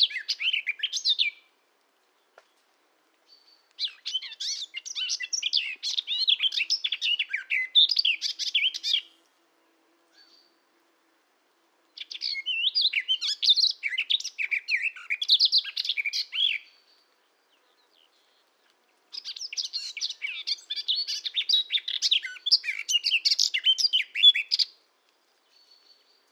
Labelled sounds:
Garden Warbler (Sylvia borin)
- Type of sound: song